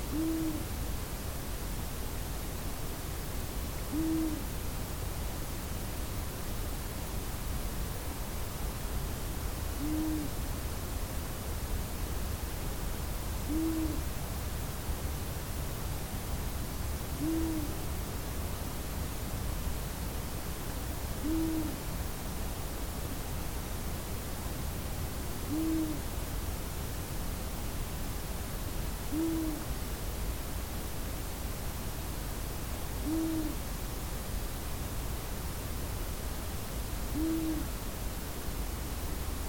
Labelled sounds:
Long-eared Owl (Asio otus)
- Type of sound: song